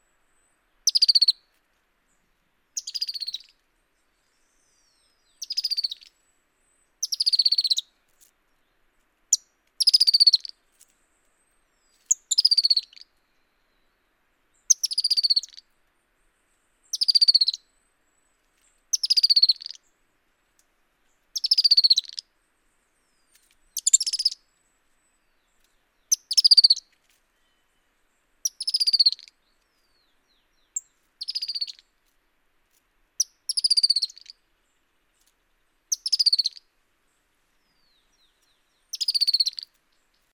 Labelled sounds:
Marcapata Spinetail (Cranioleuca marcapatae)
- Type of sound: song